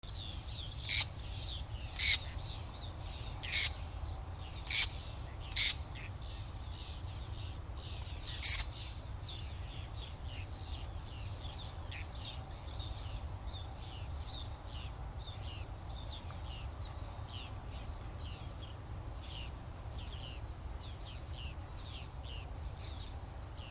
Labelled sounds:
Whiskered Tern (Chlidonias hybrida)
- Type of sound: begging call, flight call
- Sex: female, male
- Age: juvenile
- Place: brazo del este, sevilla, andalucía, Spain
- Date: 2017-08-11
- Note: Ejemplares en vuelo en primer plano, más lejos las llamadas de petición de los polluelos muchos de los cuales ya saltaron del nido. La colonia de cría se encuentra situada en un eneal cerca de una serie de campos de arroz donde los adultos obtienen el alimento